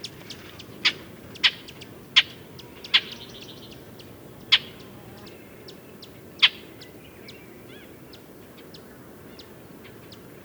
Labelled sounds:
Scott's Oriole (Icterus parisorum)